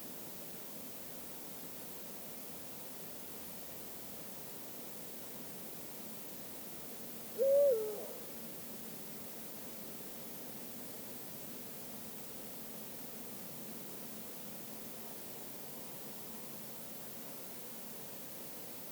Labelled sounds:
Eurasian Eagle-Owl (Bubo bubo)
- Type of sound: song